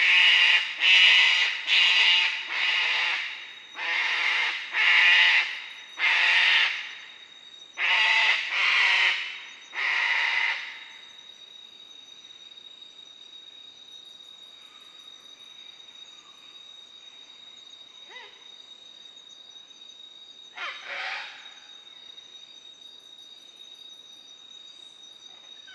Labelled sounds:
Sulphur-crested Cockatoo (Cacatua galerita)
- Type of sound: call